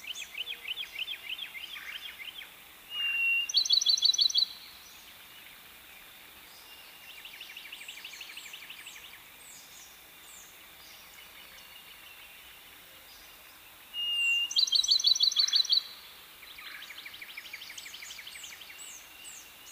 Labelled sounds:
Bachman's Sparrow (Peucaea aestivalis)
- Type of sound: song